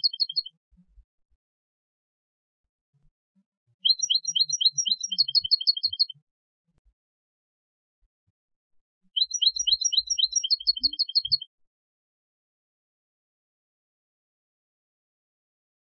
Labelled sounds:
European Goldfinch (Carduelis carduelis)
- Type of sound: song